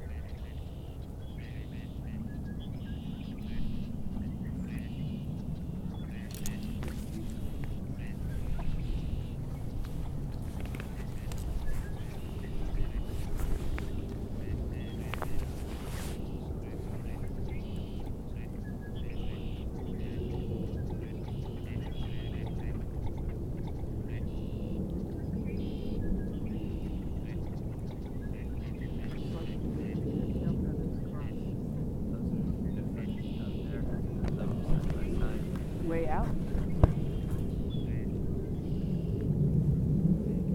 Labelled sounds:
Gadwall (Mareca strepera)
- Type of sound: call